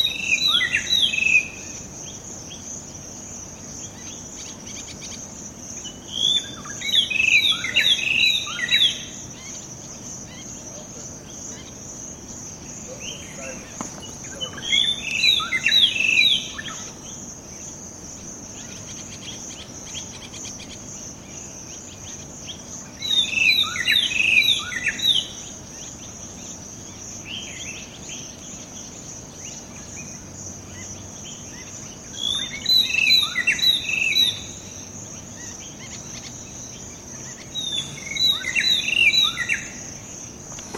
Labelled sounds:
White-browed Robin-Chat (Cossypha heuglini)
- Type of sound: song